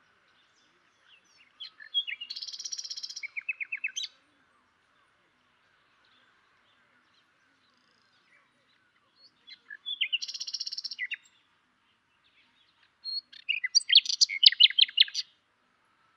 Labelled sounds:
Common Nightingale (Luscinia megarhynchos)